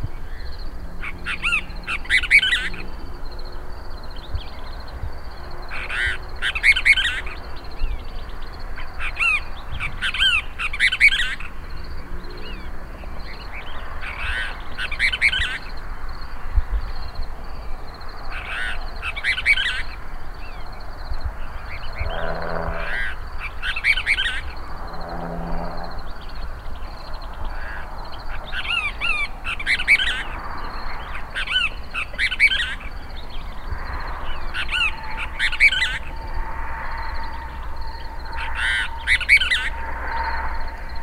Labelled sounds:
Cassin's Kingbird (Tyrannus vociferans)
- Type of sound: dawn song